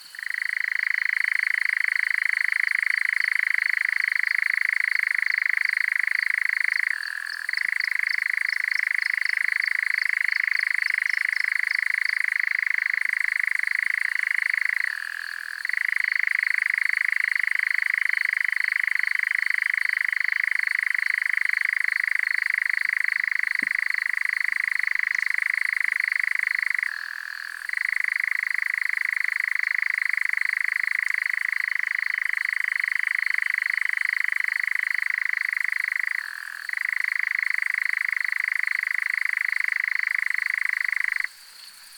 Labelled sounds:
European Nightjar (Caprimulgus europaeus)
- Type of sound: song
- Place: Saint-Michel-en-Brenne, Indre, Centre-Val de Loire, France
- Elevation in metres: 100
- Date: 2019-06-18 22:00